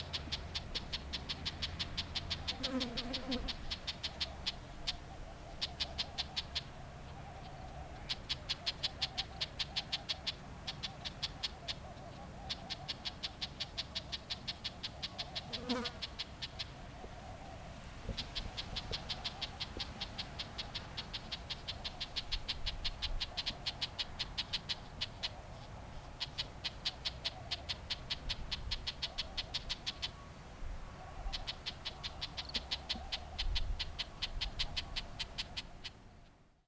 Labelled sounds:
Red-tailed Shrike (Lanius phoenicuroides)
- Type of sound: call